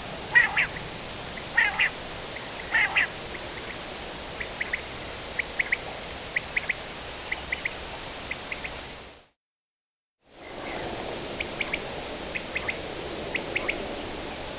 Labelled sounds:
Common Quail (Coturnix coturnix)
- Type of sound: song